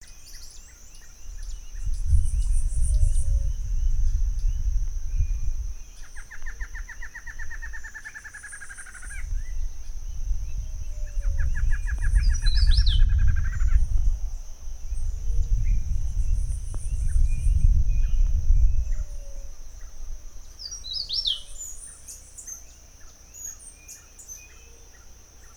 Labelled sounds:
Isthmian Wren (Cantorchilus elutus)
- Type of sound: call, song
- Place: Torti, San Francisco Nature Reserve, Panama
- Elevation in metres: 320
- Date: 2017-02-21 06:16